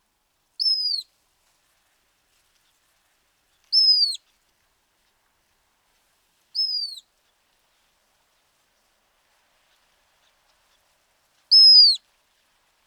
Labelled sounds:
Mouse-colored Thistletail (Asthenes griseomurina)
- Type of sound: call